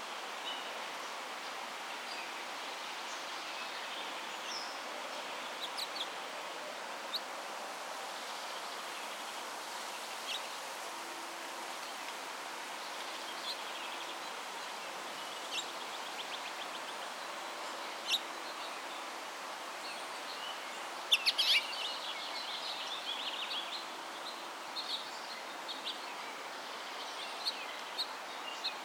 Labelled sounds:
House Finch (Haemorhous mexicanus)